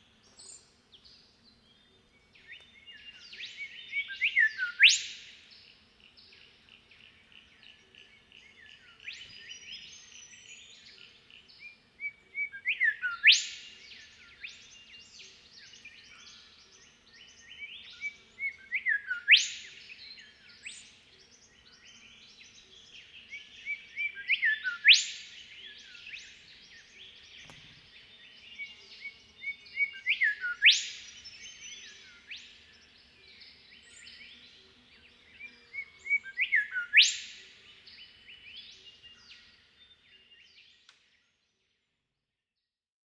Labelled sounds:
Australian Golden Whistler (Pachycephala pectoralis)
- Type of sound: song